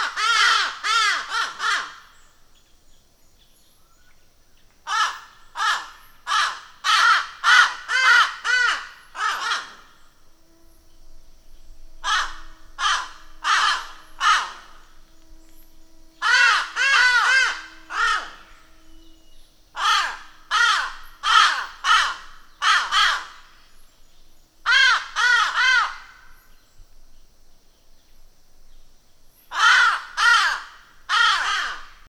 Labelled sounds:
White-billed Crow (Corvus woodfordi)
- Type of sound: call